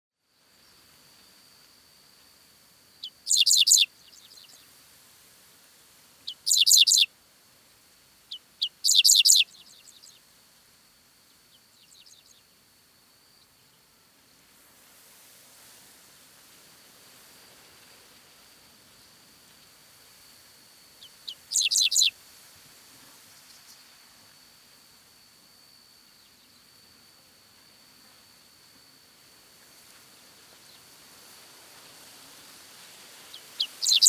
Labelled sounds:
Dickcissel (Spiza americana)
- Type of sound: song
- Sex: male
- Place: south of Kingsville, Kleberg County, Texas, United States
- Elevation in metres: 10
- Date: 2015-05-15 10:41
- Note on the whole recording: sang three times rapidly on fence in reaction to my presence, then sang once in short flight at 0:20.5, then sang farther away on fence